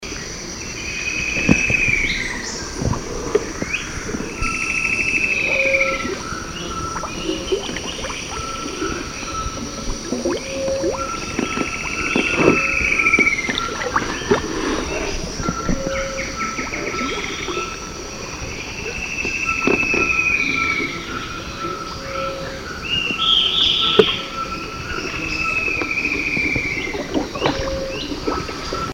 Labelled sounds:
Straight-billed Woodcreeper (Dendroplex picus)
- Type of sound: song
- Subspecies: peruvianus
- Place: Sucumbíos: 'La Selva Jungle Lodge', n bank Río Napo, Ecuador
- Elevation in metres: 230
- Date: 1992-01-22